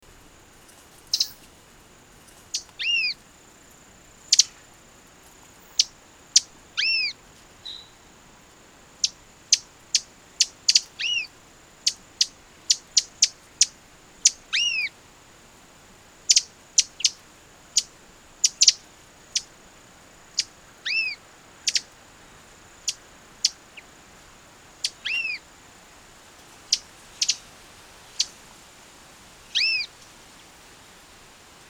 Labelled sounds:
Black-throated Antbird (Myrmophylax atrothorax)
- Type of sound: call
- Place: Puerto Hamburgo, Riberalta, Beni, Bolivia
- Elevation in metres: 130
- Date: 2013-08-28 13:00
- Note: calls from a pair of birds responding to Ferruginous Pygmy-Owl playback. ID based on range; I never heard the loudsong of this species at this site